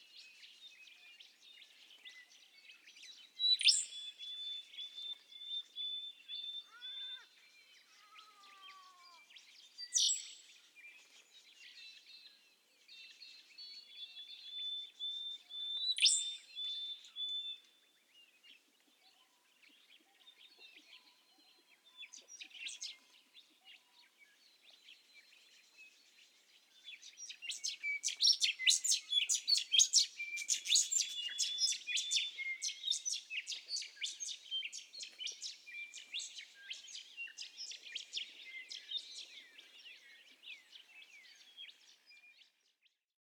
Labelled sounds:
Rufous Songlark (Cincloramphus mathewsi)